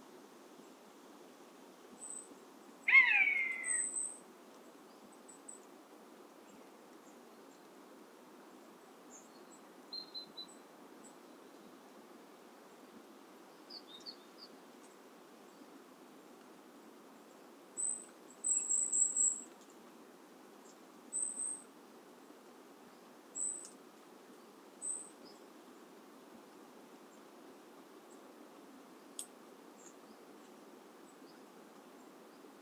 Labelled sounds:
Common Buzzard (Buteo buteo)
- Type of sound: call